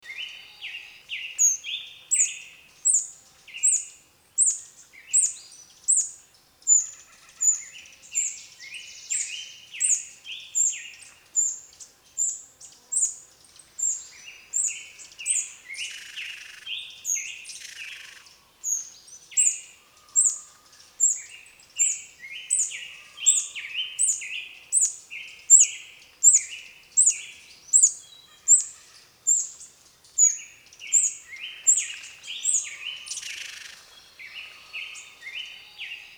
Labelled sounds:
Amethyst-throated Mountaingem (Lampornis amethystinus)
- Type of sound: song
- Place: Volcan Nieve, Jalisco, Mexico
- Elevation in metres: 3000
- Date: 2016-06-10 06:45
- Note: 'seet song' from a male bird perched at mid-height in tall oak forest